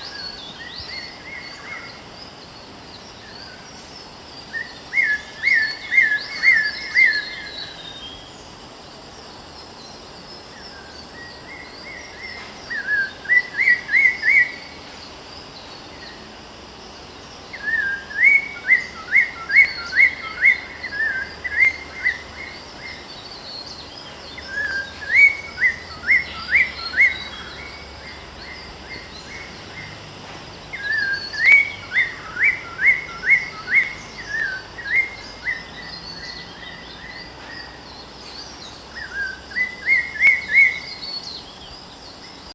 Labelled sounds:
Chestnut-hooded Laughingthrush (Pterorhinus treacheri)
- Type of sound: song